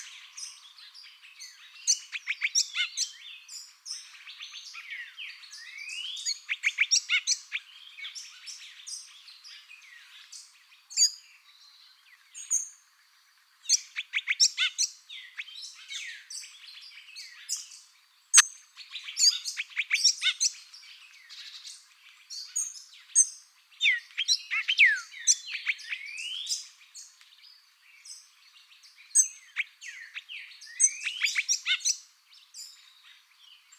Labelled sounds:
Cinnamon-bellied Saltator (Saltator grandis)
- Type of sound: song
- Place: Benito Juárez, Quintana Roo, Mexico
- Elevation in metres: 20
- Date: 2016-08-15 08:30